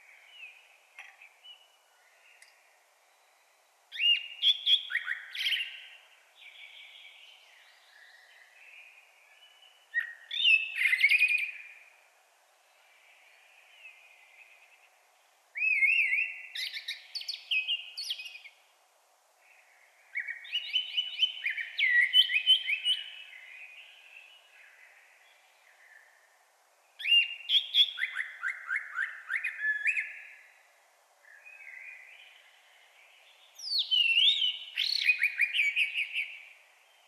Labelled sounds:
Chinese Blackbird (Turdus mandarinus)